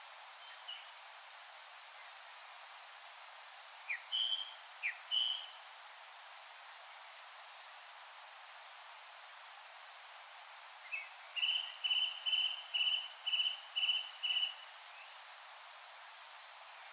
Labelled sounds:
Song Thrush (Turdus philomelos)
- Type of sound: song